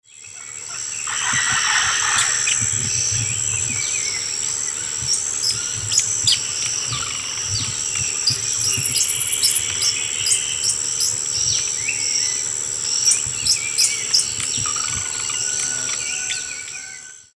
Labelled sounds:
Blue-chested Hummingbird (Polyerata amabilis)
- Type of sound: call, song
- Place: Esmeraldas: Río Mataje road, Ecuador
- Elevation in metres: 130
- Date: 1997-02-22 07:50